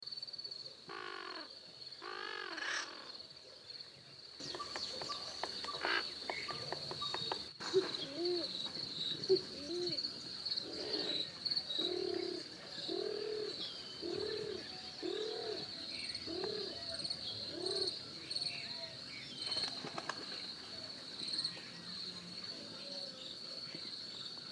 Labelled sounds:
Band-tailed Pigeon (Patagioenas fasciata)
- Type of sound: call, song
- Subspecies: fasciata
- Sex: male
- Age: adult
- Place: Portal, Arizona, United States
- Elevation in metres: 1400
- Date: 2022-06-22 06:57
- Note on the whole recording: two growls, the context not seen, but usually reflects one too close to another; interval shortened at 0:04; interval shortened at 0:07, a song-growl series at the start, and a different sort of call-song at the end after 0:40, followed by wing claps as it took off